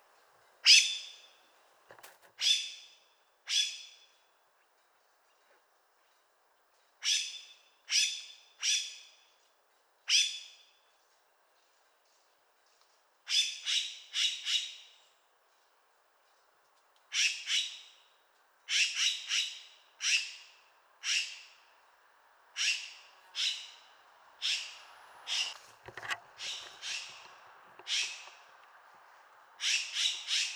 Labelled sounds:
Unicolored Jay (Aphelocoma unicolor)
- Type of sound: alarm call
- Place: Road 175 km 100 -107 Yolox, Santiago Comaltepec, Oaxaca, Mexico
- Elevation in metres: 2700
- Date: 2023-11-23 11:19